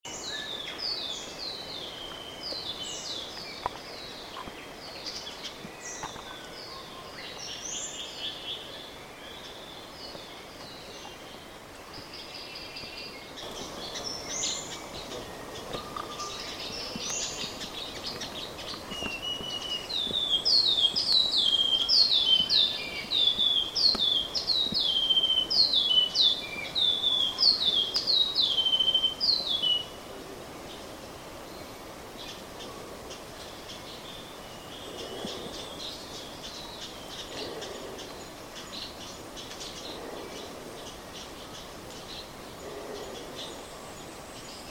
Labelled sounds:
Yellow-bellied Gerygone (Gerygone chrysogaster)
- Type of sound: song
- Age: adult
- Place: Lake Murray, Middle Fly, Western Province, Papua New Guinea
- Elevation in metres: 40
- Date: 2016-06-11 07:30